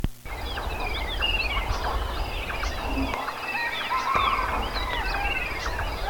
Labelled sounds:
Red Junglefowl (Gallus gallus)
- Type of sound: call
- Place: Royal Chitwan NP, Temple Tiger Lodge, Nepal
- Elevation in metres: 160
- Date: 1999-03-19